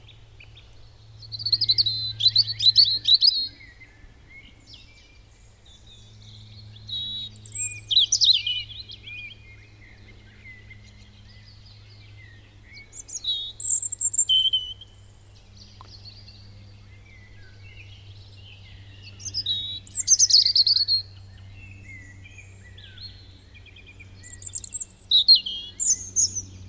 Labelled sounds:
European Robin (Erithacus rubecula)
- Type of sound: Song